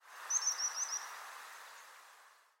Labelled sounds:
Common Sandpiper (Actitis hypoleucos)
- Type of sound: flight call
- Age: adult
- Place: Estuário do Âncora, Caminha, Viana do Castelo, Portugal
- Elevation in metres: 0
- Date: 2022-12-09 17:16